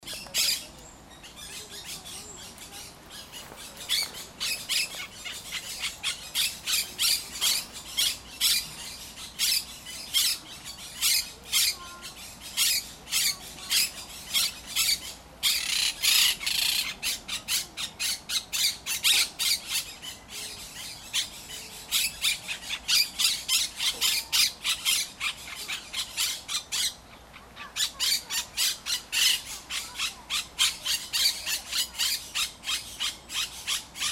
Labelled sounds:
Monk Parakeet (Myiopsitta monachus)
- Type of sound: call
- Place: London Borough of Tower Hamlets (near London), Greater London, England, United Kingdom
- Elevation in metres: 10
- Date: 2014-07-24 12:30